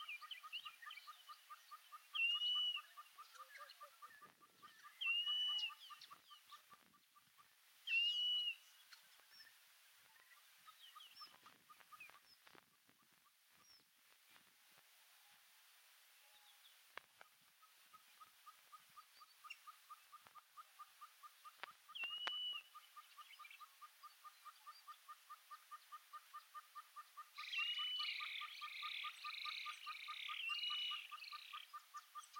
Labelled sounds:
Blue-naped Mousebird (Urocolius macrourus)
- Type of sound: call